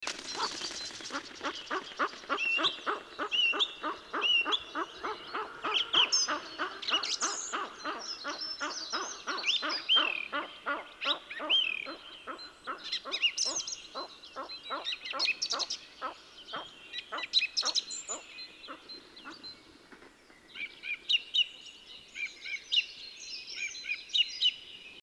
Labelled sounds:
Western Capercaillie (Tetrao urogallus)
- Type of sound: call
- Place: Tivedens National Park, Västergötland, Sweden
- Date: 2011-04-22 05:02
- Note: Call from female in flight